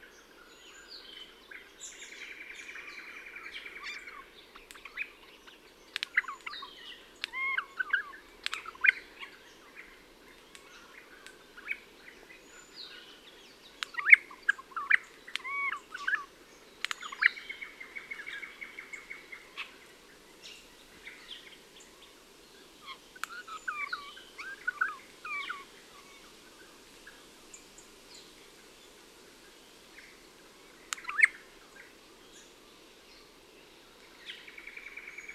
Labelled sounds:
Regent Honeyeater (Anthochaera phrygia)